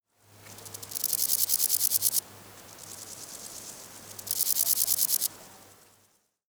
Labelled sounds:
Chorthippus binotatus
- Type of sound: calling song
- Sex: male
- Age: adult
- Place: Puerto de la Fuenfria, Revenga, Segovia, Castilla y León, Spain
- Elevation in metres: 1800
- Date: 2017-07-13 19:10
- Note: Temperature unknown. High-pass filtered. dr100 mkIII + me66